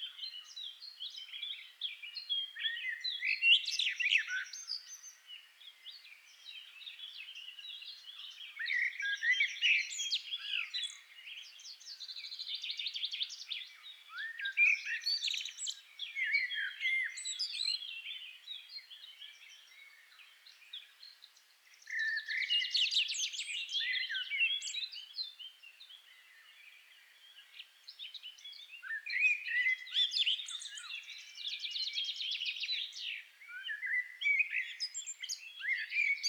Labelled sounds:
Common Blackbird (Turdus merula)
- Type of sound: song